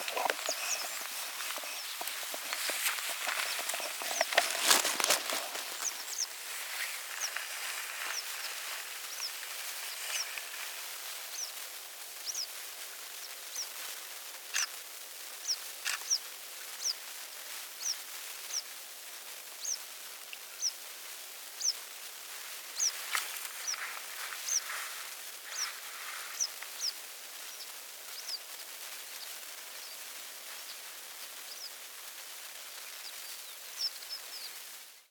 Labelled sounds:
Western Yellow Wagtail (Motacilla flava)